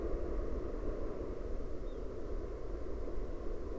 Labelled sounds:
Little Ringed Plover (Charadrius dubius)
- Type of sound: call, flight call, nocturnal flight call
- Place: Tacumshin Lake (East End), County Wexford, Ireland
- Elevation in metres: 0
- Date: 2023-08-07 01:00